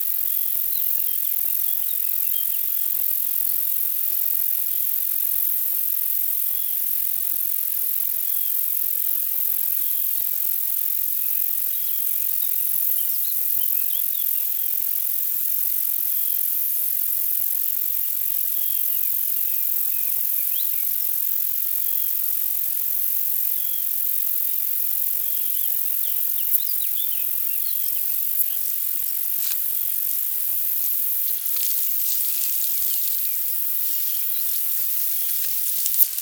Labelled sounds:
Large Saw-tailed Bush-cricket (Polysarcus denticauda)
- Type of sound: calling song